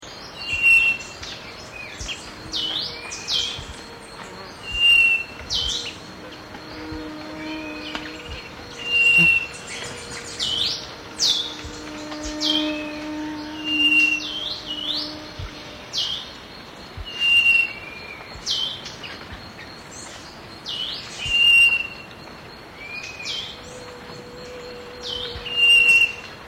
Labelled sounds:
Tawny-crowned Greenlet (Tunchiornis ochraceiceps)
- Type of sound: song
- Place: Serranía Cuchilla, Pilón Lajas Biosphere Reserve, Beni, Bolivia
- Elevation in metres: 500
- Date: 1998-10-16 9:27
- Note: After playback. At 700 m. A mixed understory foraging flock, with many unidentified sounds